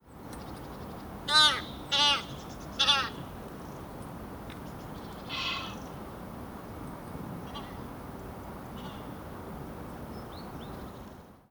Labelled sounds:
Egyptian Goose (Alopochen aegyptiaca)
- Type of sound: flight call
- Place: Vijfhoek Diemen, Netherlands
- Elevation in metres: 0
- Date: 2019-11-05 08:00